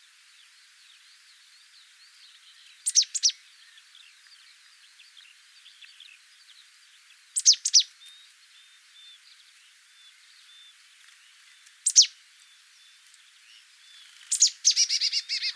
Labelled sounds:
Marsh Tit (Poecile palustris)
- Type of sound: call